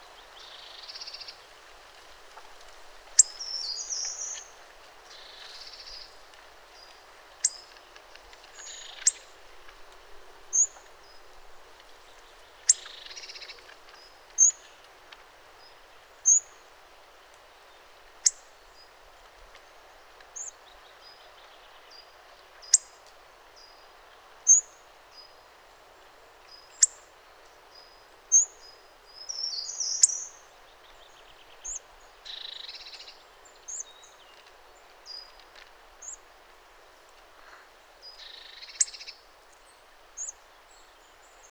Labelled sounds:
Hawfinch (Coccothraustes coccothraustes)
- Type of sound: call